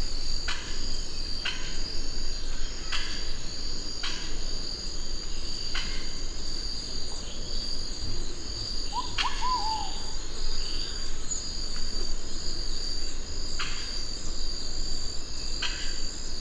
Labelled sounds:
Ruddy Pigeon (Patagioenas subvinacea)
- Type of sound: song